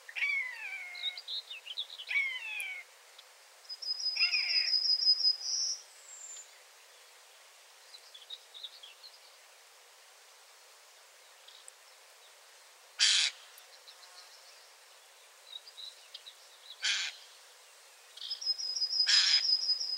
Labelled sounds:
Eurasian Jay (Garrulus glandarius)
- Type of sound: call